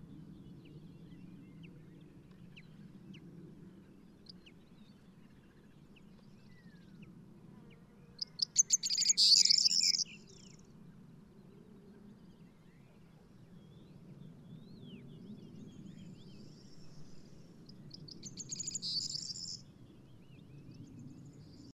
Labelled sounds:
Corn Bunting (Emberiza calandra)
- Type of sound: song